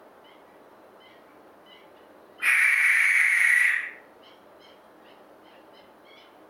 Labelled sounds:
Western Barn Owl (Tyto alba)
- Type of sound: call
- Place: Montsià (near Riumar), Tarragona, Catalunya, Spain
- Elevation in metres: 0
- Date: 2023-03-26 02:00